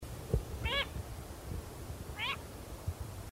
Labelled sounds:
Andean Teal (Anas andium)
- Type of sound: song
- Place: Parque Natural Sumapaz, Laguna de Chisaca, Colombia
- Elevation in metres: 3800
- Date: 2011-08-15 08:00